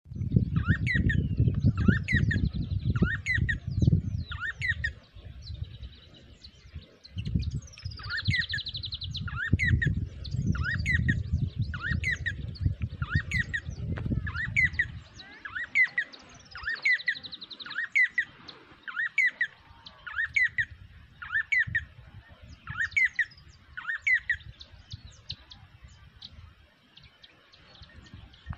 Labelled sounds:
D'Arnaud's Barbet (Trachyphonus darnaudii)
- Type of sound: song
- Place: Mandegee farm, oloitoktok, Kenya
- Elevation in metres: 1500
- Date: 2020-11-11 9:37